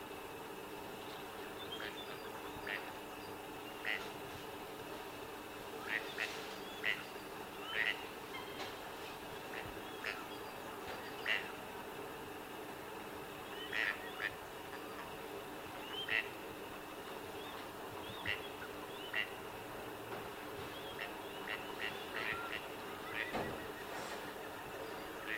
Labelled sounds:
Gadwall (Mareca strepera)
- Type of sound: call, flight call
- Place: Comines-Warneton, Hainaut, Wallonie, Belgium
- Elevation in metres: 10
- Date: 2021-01-31